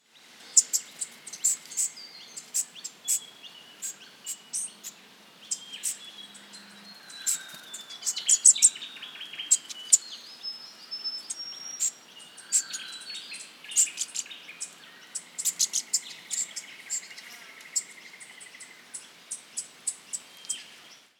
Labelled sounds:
Striated Thornbill (Acanthiza lineata)
- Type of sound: call
- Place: Mitchell Park, Cattai National Park, New South Wales, Australia
- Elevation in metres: 10
- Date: 2016-10-25 16:00